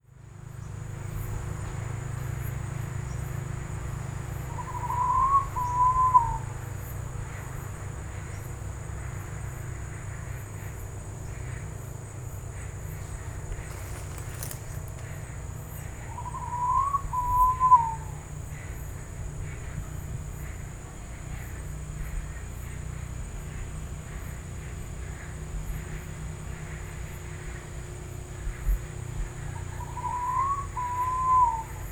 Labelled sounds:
Philippine Pitta (Erythropitta erythrogaster)
- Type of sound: song
- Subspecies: inspeculata
- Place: Beo, Kepulauan Talaud, Sulawesi Utara, Indonesia
- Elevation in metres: 20
- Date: 2014-12-03 10:00
- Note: Road noise in background